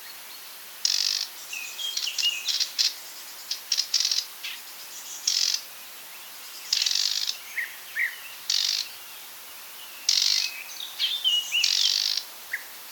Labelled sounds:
Marsh Warbler (Acrocephalus palustris)
- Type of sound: call